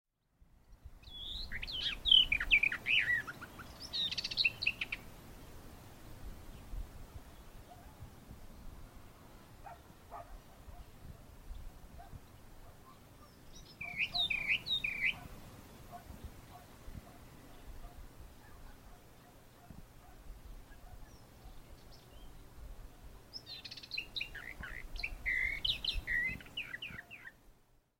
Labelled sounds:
Eastern Orphean Warbler (Curruca crassirostris)
- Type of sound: song
- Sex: male
- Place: Fasano (near Selva di Fasano), Province of Brindisi, Apulia, Italy
- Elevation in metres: 340
- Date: 2013-06-28 19:00
- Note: Registrazione non modificata. Habitat: pendio ripido con macchia mediterranea medio-alta e rocce affioranti. Maschio in canto nel folto. Specie presente in zona almeno dal 2010 e segnalazione accettata dal COI (Janni & Fracasso 2012)